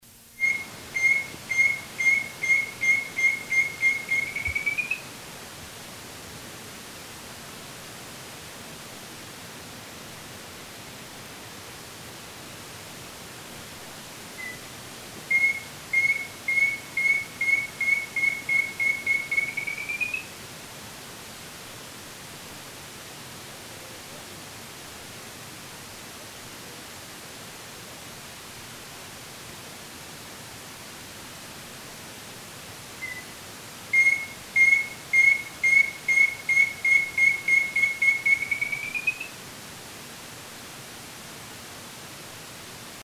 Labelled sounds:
Chestnut-naped Antpitta (Grallaria nuchalis)
- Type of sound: song
- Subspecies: nuchalis
- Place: Zamora-Chinchipe: Cerro Plateado camp 3, Ecuador
- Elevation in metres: 2600
- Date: 2012-08-25 06:55
- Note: Stunted humid forest on sandstone